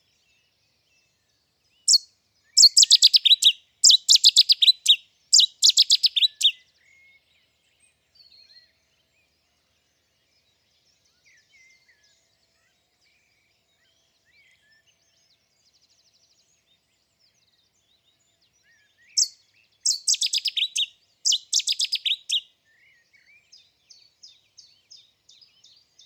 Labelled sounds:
Cetti's Warbler (Cettia cetti)
- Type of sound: song
- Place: Condé-sur-l'Escaut, Nord, Nord-Pas-de-Calais Picardie, France
- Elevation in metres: 10
- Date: 2016-04-05 08:00